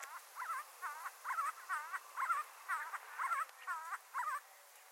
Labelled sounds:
Yucatan Wren (Campylorhynchus yucatanicus)
- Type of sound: song
- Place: Celestun, Yucatan, Mexico
- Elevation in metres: 7
- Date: 2010-07-28